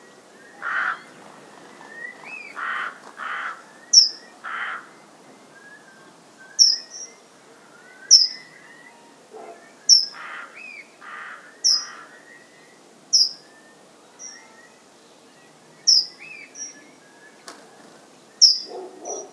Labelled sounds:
Dunnock (Prunella modularis)